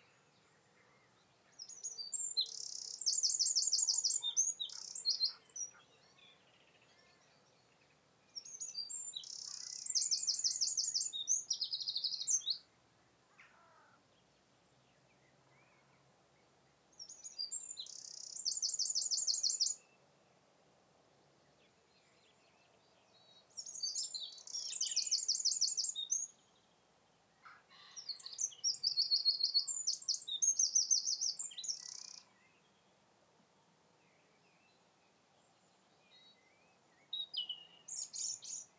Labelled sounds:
Eurasian Wren (Troglodytes troglodytes)
- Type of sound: song